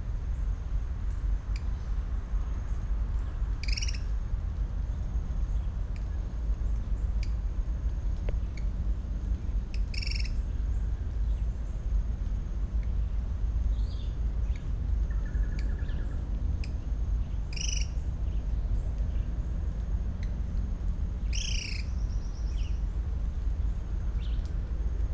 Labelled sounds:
Pale-eyed Pygmy Tyrant (Atalotriccus pilaris)
- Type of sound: song